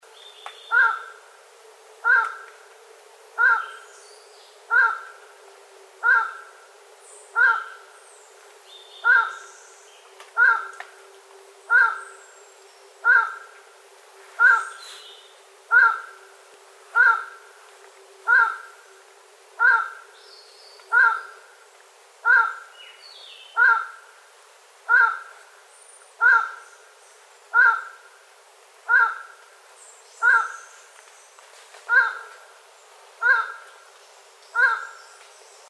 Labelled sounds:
Highland Tinamou (Nothocercus bonapartei)
- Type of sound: song
- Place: Entrada 1er Túnel Km 35 Florencia - Caquetá., Colombia
- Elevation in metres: 1900
- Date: 2021-04-20 09:30
- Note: Bosque húmedo premontano, se observa el individuo caminando sigilosamente , vocaliza con frecuencia. presencia de dos individuos